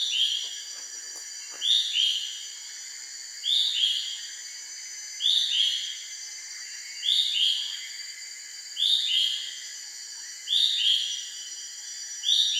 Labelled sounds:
Malaysian Hawk-Cuckoo (Hierococcyx fugax)
- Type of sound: song
- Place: Johor, Panti Forest Reserve, Bunker Trail, Malaysia
- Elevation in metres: 10
- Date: 2024-03-16 11:00